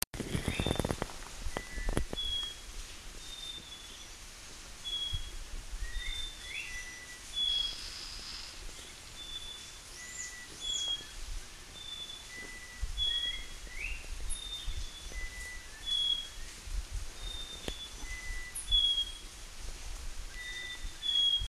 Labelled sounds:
Slaty-backed Nightingale-Thrush (Catharus fuscater)
- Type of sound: song
- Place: RNA El Dorado, Sierra de Santa Marta, Magdalena, Colombia
- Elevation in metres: 1800